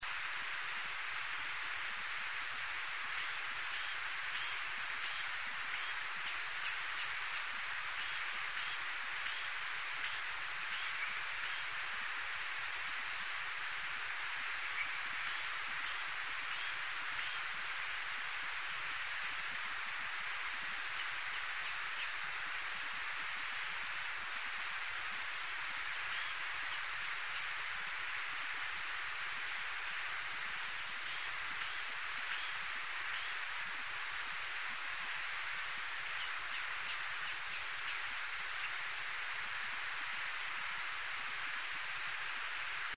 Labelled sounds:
White-bellied Hummingbird (Elliotomyia chionogaster)
- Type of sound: song
- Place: Tariquia, El Cajón, Tarija, Bolivia
- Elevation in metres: 725
- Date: 2004-08-18 7:45